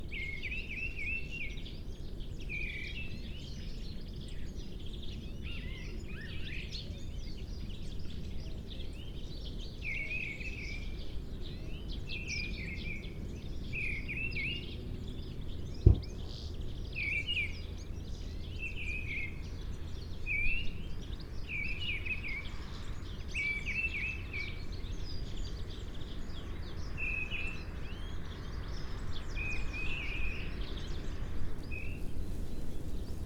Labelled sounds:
Mistle Thrush (Turdus viscivorus)
- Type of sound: song
- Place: Ryedale District (near Helperthorpe), North Yorkshire, England, United Kingdom
- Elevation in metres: 80
- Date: 2016-02-10 10:09
- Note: Mistle thrush song ... not filtered ... parabolic ... background noise